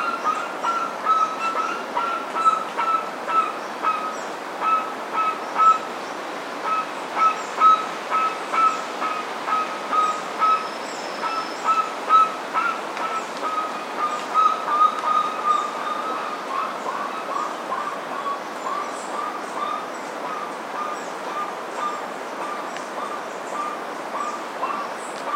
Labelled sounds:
Crested Guan (Penelope purpurascens)
- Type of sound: call